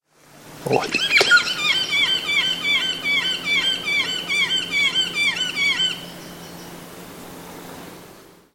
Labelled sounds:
Belford's Melidectes (Melidectes belfordi)
- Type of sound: call
- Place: Tari Gap, above 'Ambua Lodge', Southern Highlands, Papua New Guinea
- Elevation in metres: 2700
- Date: 2010-09-18 15:30